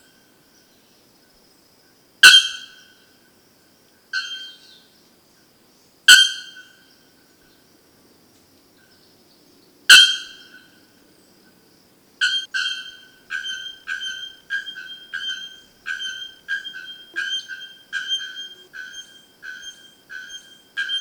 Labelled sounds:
Bare-throated Bellbird (Procnias nudicollis)